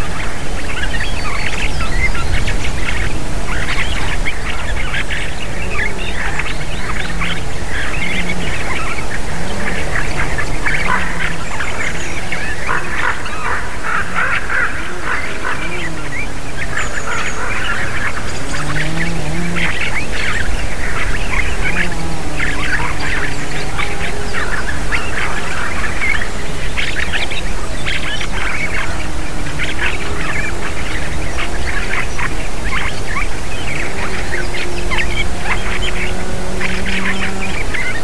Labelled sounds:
Fieldfare (Turdus pilaris)
- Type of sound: song